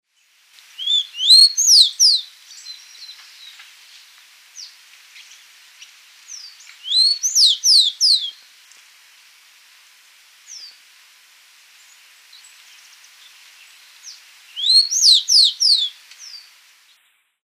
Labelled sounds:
Rufous-collared Sparrow (Zonotrichia capensis)
- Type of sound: song
- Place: Serrania de los Caracoles, Maldonado, Uruguay
- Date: 2003-08-18